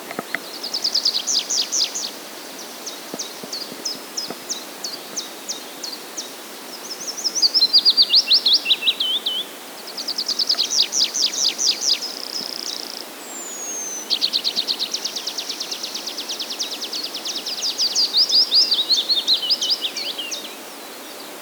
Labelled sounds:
Tree Pipit (Anthus trivialis)
- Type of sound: song
- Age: adult
- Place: Haspelmoor, Oberbayern, Bayern, Germany
- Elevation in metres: 550
- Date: 2018-04-17 08:30
- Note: Bird singing while flying. Editing: High-pass filter, some amplification. Recorder: Olympus WS-822 Microphone: Audio-Technica ATR 6550 shotgun